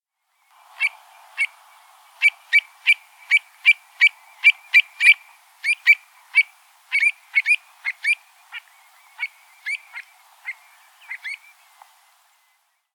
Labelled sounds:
Pied Avocet (Recurvirostra avosetta)
- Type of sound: flight call
- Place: Helmsand, Elpersbuettel, Dithmarschen, Germany
- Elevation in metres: 0
- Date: 2012-06-19
- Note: over the wadden sea